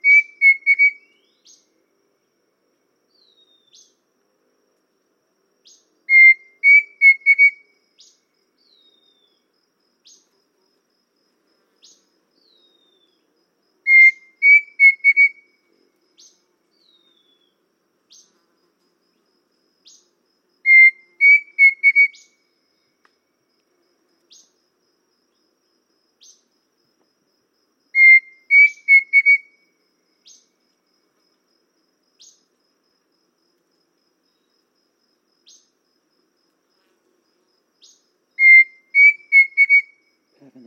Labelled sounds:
Pavonine Cuckoo (Dromococcyx pavoninus)
- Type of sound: song